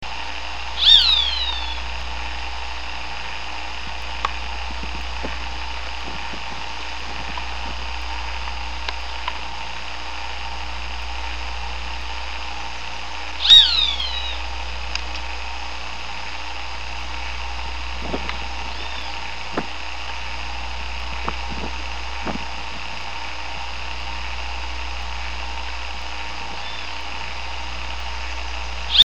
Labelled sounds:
Roadside Hawk (Rupornis magnirostris)
- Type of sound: call
- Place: Praia do Gamela, Sirinhaém, Pernambuco, Brazil
- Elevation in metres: 0
- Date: 2006-10-15 5:50